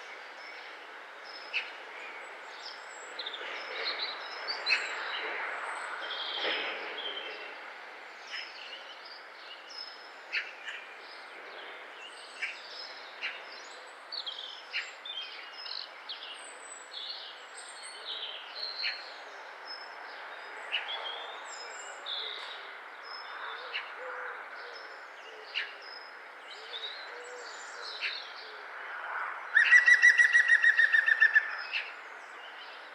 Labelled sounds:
European Green Woodpecker (Picus viridis)